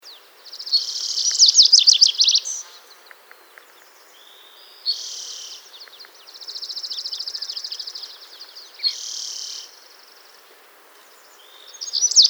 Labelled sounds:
Lazuli Bunting (Passerina amoena)
- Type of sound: song
- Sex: male
- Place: Mix Canyon, Solano County, California, United States
- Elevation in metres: 600
- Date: 2023-05-19 08:23